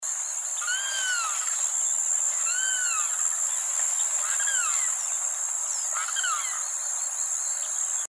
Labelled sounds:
Limpkin (Aramus guarauna)
- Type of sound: song
- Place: Piscicola NY, Colombia
- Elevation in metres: 900
- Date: 2020-09-13 08:00